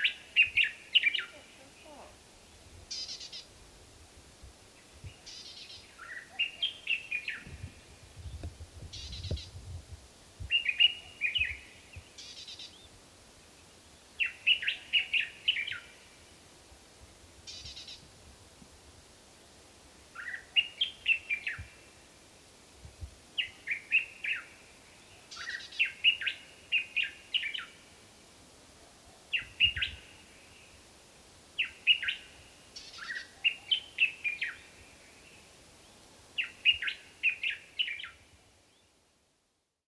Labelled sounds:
White-spectacled Bulbul (Pycnonotus xanthopygos)
- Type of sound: song